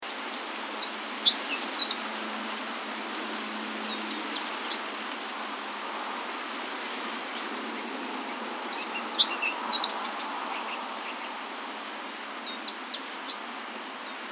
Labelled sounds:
Japanese Reed Bunting (Emberiza yessoensis)
- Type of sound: song
- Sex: male
- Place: Tonegawa, Chiba Prefecture, Japan
- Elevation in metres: 0
- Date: 2013-06-29 08:55
- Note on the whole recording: Singing atop reeds growing in shallow water. Different individual to that on XC150159, XC150160. Same male as on XC150162